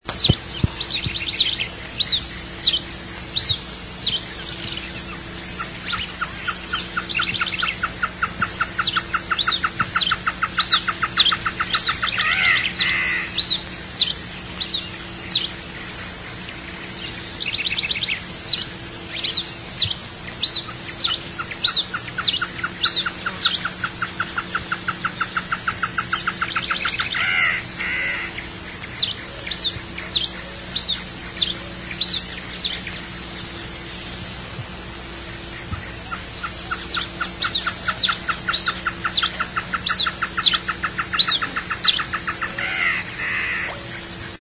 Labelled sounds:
Grey Pileated Finch (Coryphospingus pileatus)
- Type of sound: song
- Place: Serra da Passira, Passira, Pernambuco, Brazil
- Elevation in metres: 171
- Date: 2006-08-06 06:00